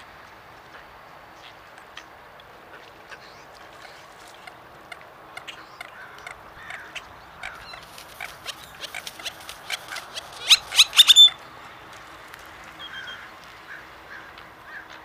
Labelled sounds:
Great-tailed Grackle (Quiscalus mexicanus)
- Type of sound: song